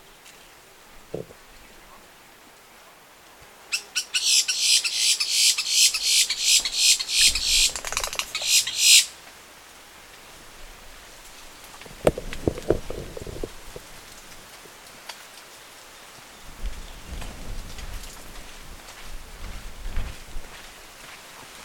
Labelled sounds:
Boat-tailed Grackle (Quiscalus major)
- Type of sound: song